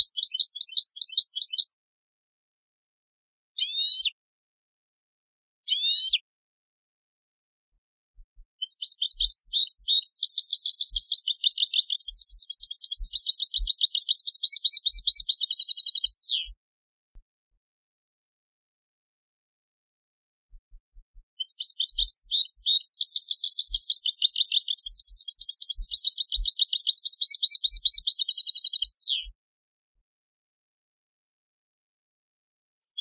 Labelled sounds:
European Goldfinch (Carduelis carduelis)
- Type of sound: song